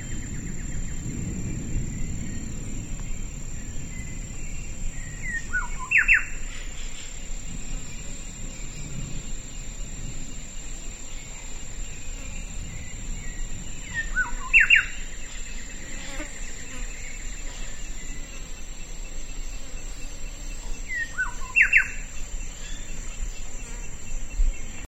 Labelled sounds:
Moustached Wren (Pheugopedius genibarbis)
- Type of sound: song